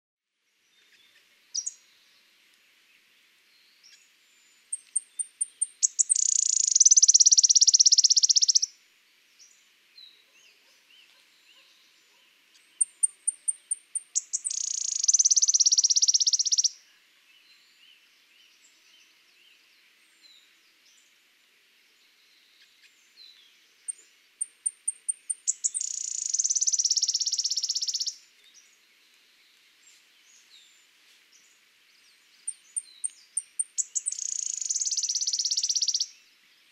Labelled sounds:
Gansu Leaf Warbler (Phylloscopus kansuensis)
- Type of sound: song
- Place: Dongxia forest reserve, NE of Xining, Qinghai, China
- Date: 2019-07-05 10:00